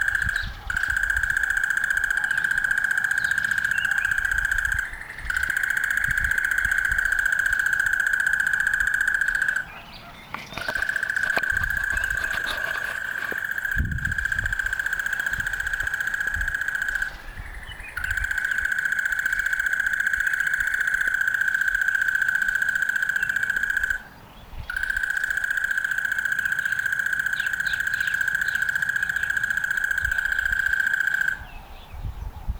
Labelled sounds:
Crested Barbet (Trachyphonus vaillantii)
- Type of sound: call